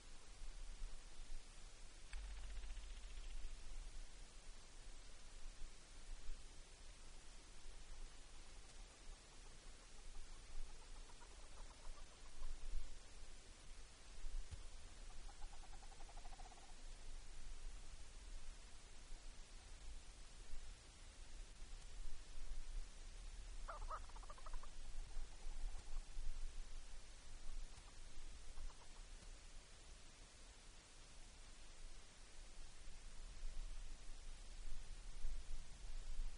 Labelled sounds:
Willow Ptarmigan (Lagopus lagopus)